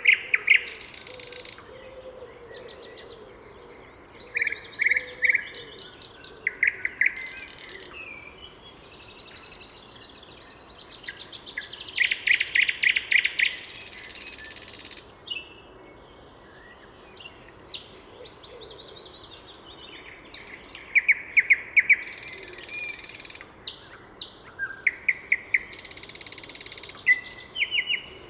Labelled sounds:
Thrush Nightingale (Luscinia luscinia)
- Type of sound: song